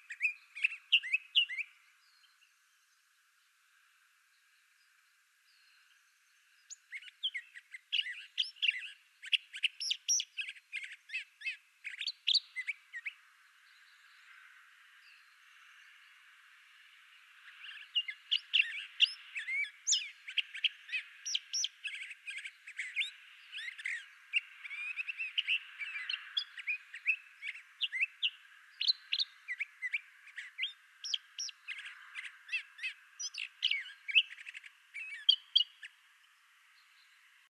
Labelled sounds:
Curve-billed Thrasher (Toxostoma curvirostre)
- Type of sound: song